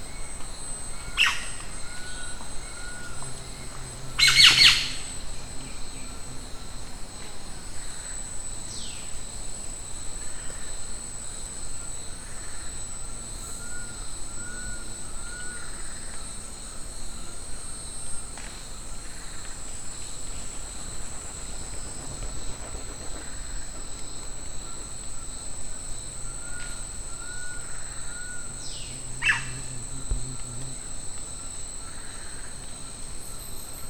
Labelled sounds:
Red-rumped Cacique (Cacicus haemorrhous)
- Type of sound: call